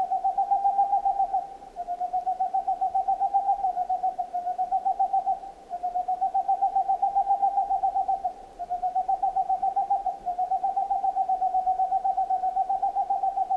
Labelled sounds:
Boreal Owl (Aegolius funereus)